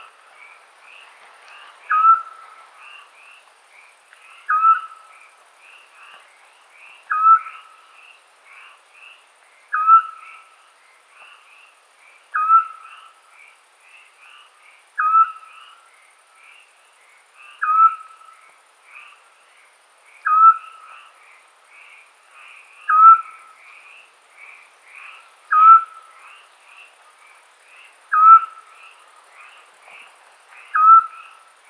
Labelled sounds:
Eurasian Scops Owl (Otus scops)
- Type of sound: song